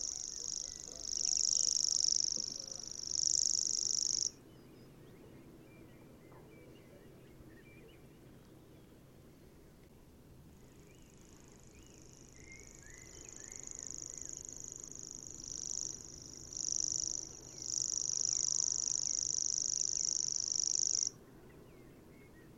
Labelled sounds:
Common Grasshopper Warbler (Locustella naevia)
- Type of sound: song